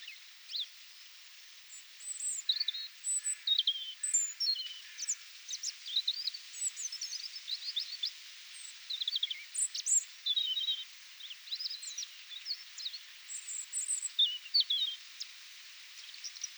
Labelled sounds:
European Robin (Erithacus rubecula)